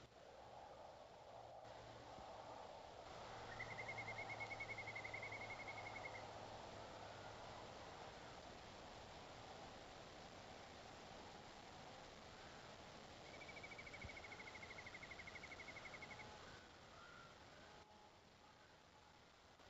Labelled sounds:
Eurasian Whimbrel (Numenius phaeopus)
- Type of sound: call
- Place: Great Britain (near Sawbridge), Warwickshire, England, United Kingdom
- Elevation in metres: 80
- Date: 2020-05-06 20:00